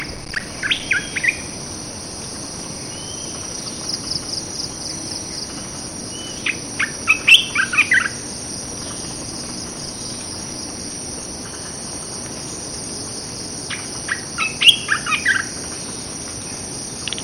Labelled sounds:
Olive-winged Bulbul (Pycnonotus plumosus)
- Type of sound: song
- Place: Central Catchment Nature Reserve, Singapore
- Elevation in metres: 60
- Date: 2013-08-12 09:30